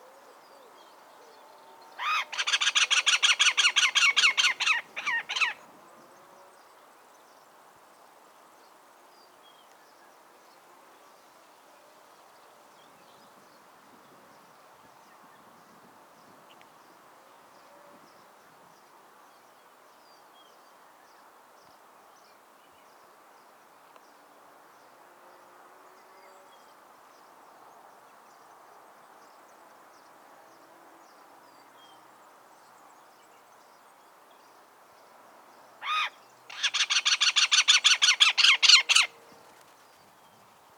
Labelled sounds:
Great Spotted Cuckoo (Clamator glandarius)
- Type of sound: call
- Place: Boujan-sur-Libron, Hérault, Occitanie, France
- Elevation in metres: 60
- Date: 2022-05-14 11:30
- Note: First summer (2CY) Sennheiser ME66 + Olympus LS-12